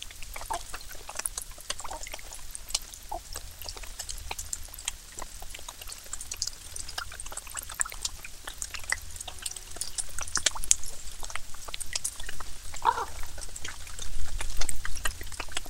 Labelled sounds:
Northern Raven (Corvus corax)
- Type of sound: call